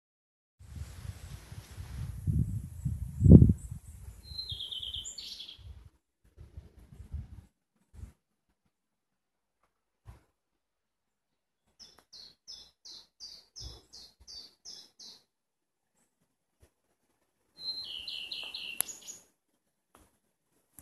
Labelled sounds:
Common Redstart (Phoenicurus phoenicurus)
- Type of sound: song
- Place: Vallès Oriental, Barcelona, Catalunya, Spain
- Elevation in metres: 1100
- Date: 2017-07-07 12:30